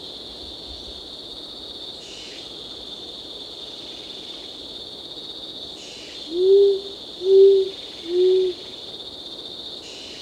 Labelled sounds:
Short-toed Coucal (Centropus rectunguis)
- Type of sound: song
- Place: Danum Valley, Sabah, Borneo, Malaysia
- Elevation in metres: 240
- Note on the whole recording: score for first, longer type of song